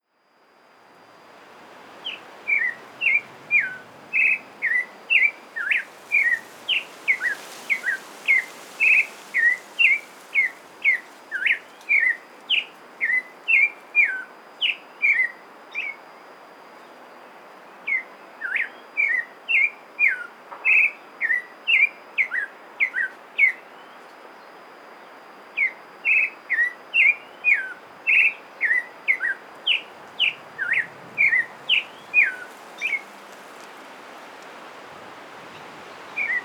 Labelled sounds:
Clay-colored Thrush (Turdus grayi)
- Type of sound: song
- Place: Hornito, Gualaca, Provincia de Chiriquí, Panama
- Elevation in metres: 1200
- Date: 2020-03-19 18:00